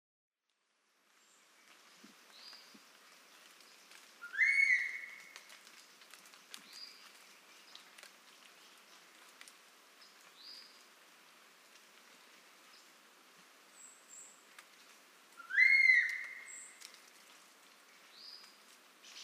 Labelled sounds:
Black Hawk-Eagle (Spizaetus tyrannus)
- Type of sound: call, song
- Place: Parque Natural Augusto Rushi, São José dos Campos, SP, Brazil
- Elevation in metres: 750
- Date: 2013-08-04 11:00